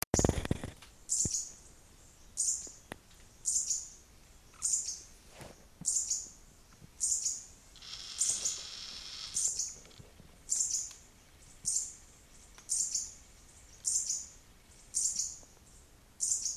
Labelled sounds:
Lesser Violetear (Colibri cyanotus)
- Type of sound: call
- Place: RNA El Dorado, Sierra de Santa Marta, Magdalena, Colombia
- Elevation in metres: 1800